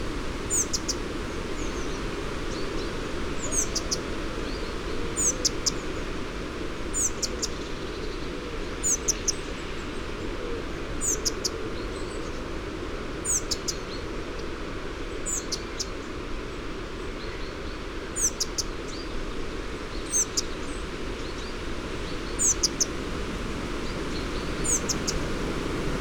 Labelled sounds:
Spotted Flycatcher (Muscicapa striata)
- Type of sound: song
- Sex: male
- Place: Ryedale District (near Helperthorpe), North Yorkshire, England, United Kingdom
- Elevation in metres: 80
- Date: 2010-07-11 06:24
- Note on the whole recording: Spotted flycatcher calls ... not filtered ... parabolic ... very windy